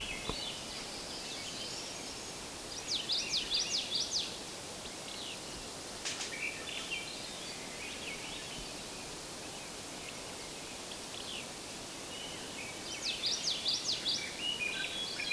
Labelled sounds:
Common Yellowthroat (Geothlypis trichas)
- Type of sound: song
- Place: Winona Lake GNP, Flathead County, Montana, United States
- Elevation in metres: 1100
- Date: 2017-06-16 12:41